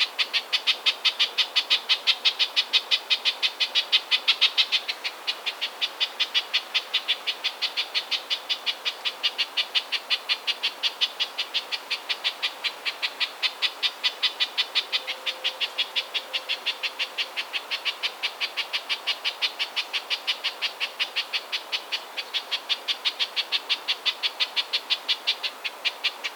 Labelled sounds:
Garden Warbler (Sylvia borin)
- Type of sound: alarm call